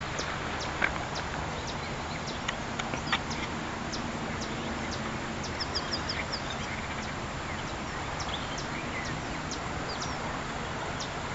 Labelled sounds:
Black-throated Mango (Anthracothorax nigricollis)
- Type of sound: call
- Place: Bachaquero, Venezuela
- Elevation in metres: 10
- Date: 2011-03-14